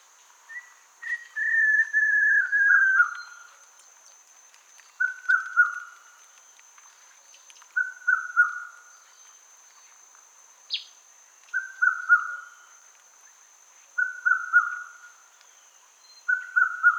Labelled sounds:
Red-chested Cuckoo (Cuculus solitarius)
- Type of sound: song